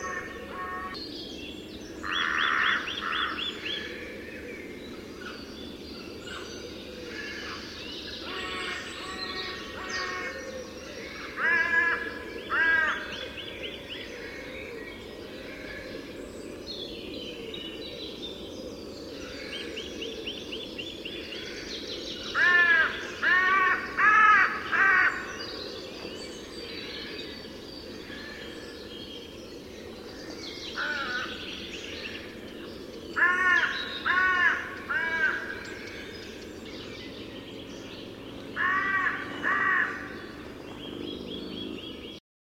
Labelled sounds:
Carrion Crow (Corvus corone)